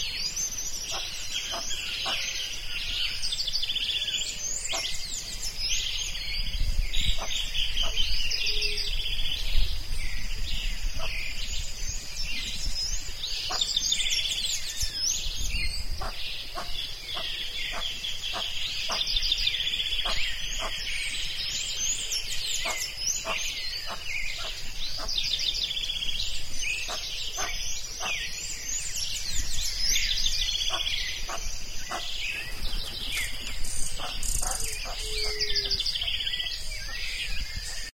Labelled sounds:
Muscovy Duck (Cairina moschata)
- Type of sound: alarm call